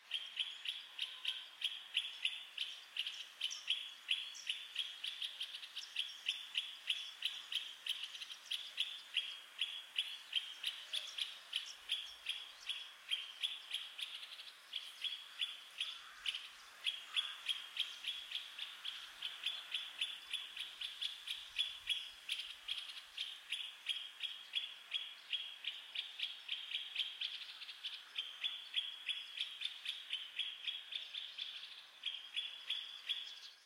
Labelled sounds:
Common Bulbul (Pycnonotus barbatus)
- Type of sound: alarm call
- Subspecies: inornatus
- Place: Almadies, Ngor, Dakar, Senegal
- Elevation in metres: 10
- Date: 2015-09-03 18:30